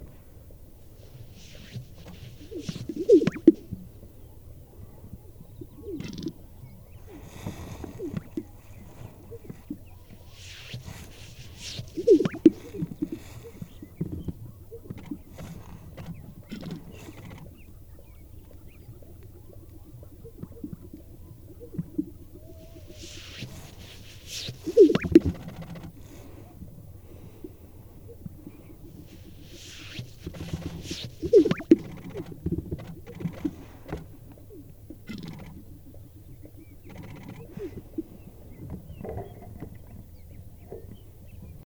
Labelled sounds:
Sage Grouse (Centrocercus urophasianus)
- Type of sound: lekking